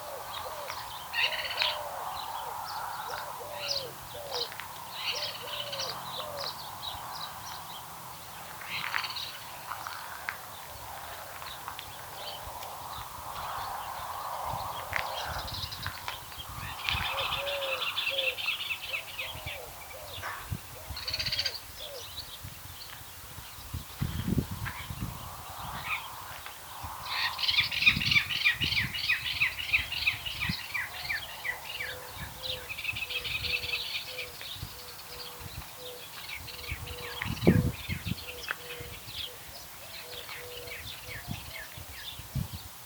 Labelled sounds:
Great Spotted Cuckoo (Clamator glandarius)
- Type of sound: song
- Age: adult
- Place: Tierra de Badajoz (near La Albuera), Badajoz, Extremadura, Spain
- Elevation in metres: 260
- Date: 2020-02-17 14:00